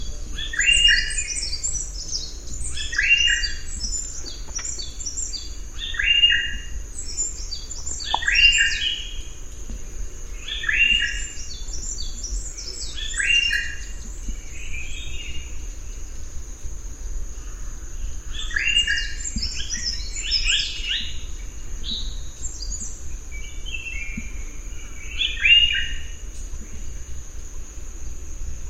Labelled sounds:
Yellow-browed Bulbul (Acritillas indica)
- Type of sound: call
- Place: Khotigao, Uttara Kannada, Goa, India
- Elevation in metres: 110
- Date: 2009-03-09 08:45
- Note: Breeding